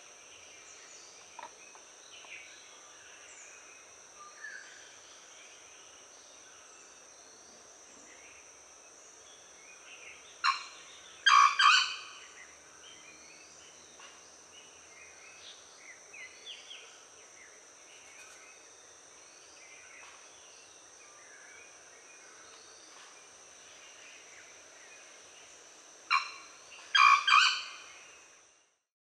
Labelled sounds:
Sri Lanka Junglefowl (Gallus lafayettii)
- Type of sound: song